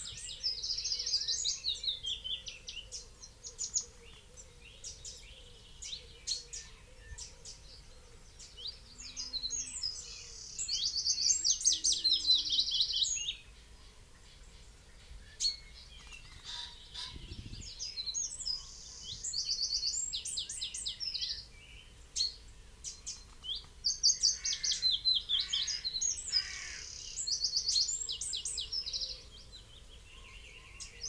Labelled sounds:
Willow Warbler (Phylloscopus trochilus)